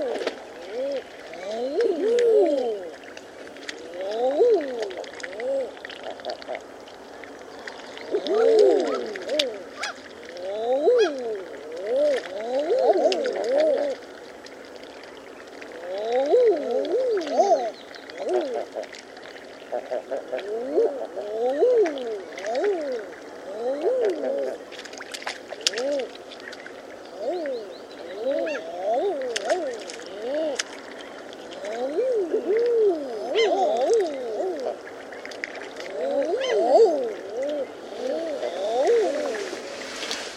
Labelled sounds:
Common Eider (Somateria mollissima)
- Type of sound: song